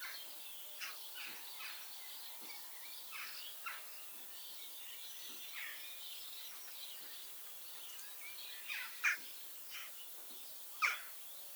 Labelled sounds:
Western Jackdaw (Coloeus monedula)